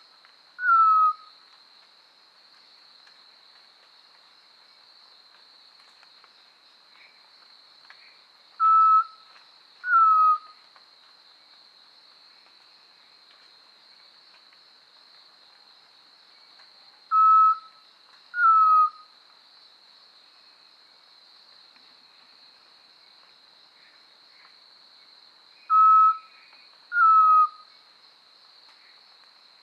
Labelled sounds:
Mindanao Scops Owl (Otus mirus)
- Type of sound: song